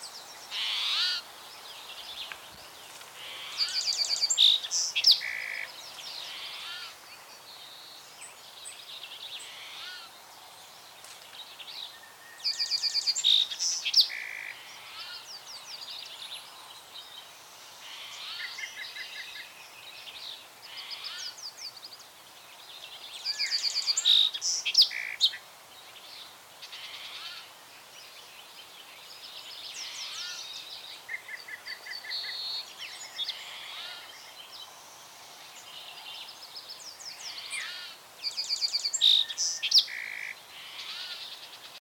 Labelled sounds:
Spotted Towhee (Pipilo maculatus)
- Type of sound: call